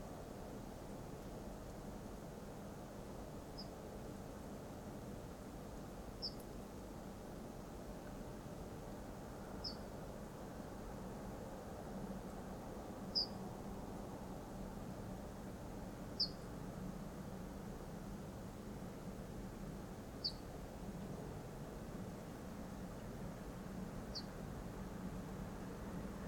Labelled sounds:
Ortolan Bunting (Emberiza hortulana)
- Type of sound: nocturnal flight call
- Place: Moeskroen, Henegouwen, Waals Gewest, Belgium
- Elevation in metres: 40
- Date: 2020-09-01 01:00